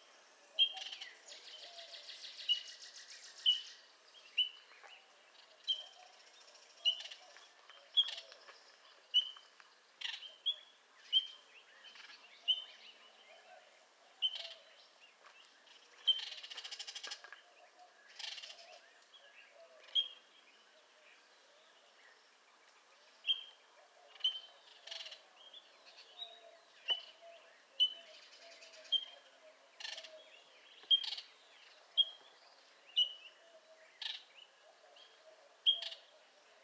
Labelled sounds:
Streak-backed Oriole (Icterus pustulatus)
- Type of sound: song